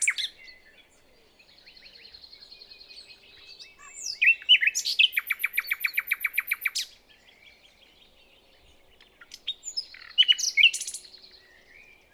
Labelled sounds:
Common Nightingale (Luscinia megarhynchos)
- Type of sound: song